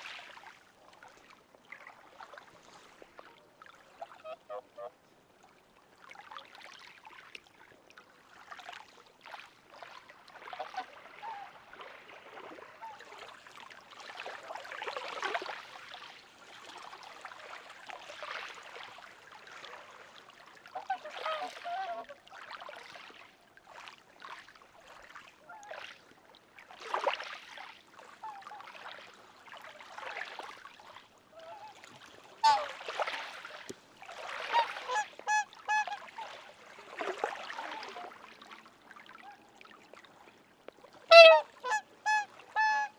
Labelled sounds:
Whooper Swan (Cygnus cygnus)
- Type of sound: call